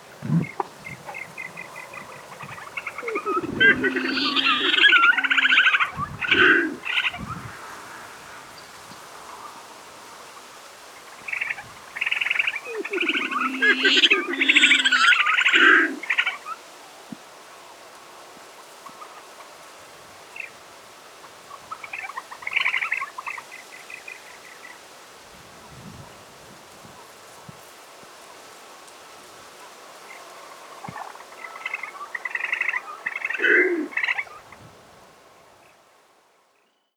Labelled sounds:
Black Crake (Zapornia flavirostra)
- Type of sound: call
- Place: JB Marks Local Municipality (near Potchefstroom), Southern DC, North West, South Africa
- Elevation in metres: 1300
- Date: 2019-08-10 15:30
- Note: Calling from thick reed bed. Wind noise reduced